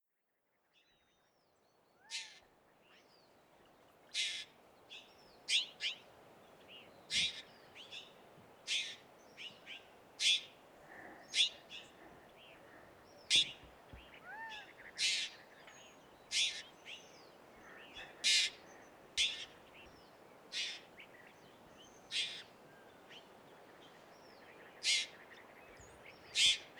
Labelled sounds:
Mexican Jay (Aphelocoma wollweberi)
- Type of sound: call
- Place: Cave Creek Ranch, Portal, Cochise County, Arizona, United States
- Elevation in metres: 1500
- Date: 2016-05-12 08:30
- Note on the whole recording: Very common raucous birds attracted by feeders at Cave Creek Ranch, Cochise County, Arizona